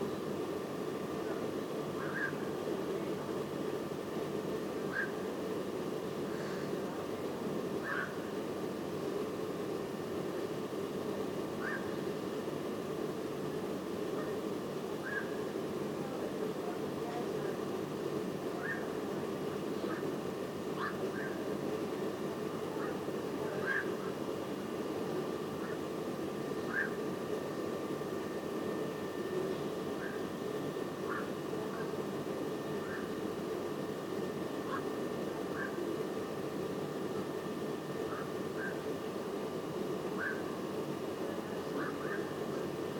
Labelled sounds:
Black-crowned Night Heron (Nycticorax nycticorax)
- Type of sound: nocturnal flight call
- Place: Plaça Vila VNG - Catalunya, Spain
- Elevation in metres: 20
- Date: 2021-06-23 03:12
- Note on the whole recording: NocMig in the Catalan coast. A group of minimum 2 Nycticorax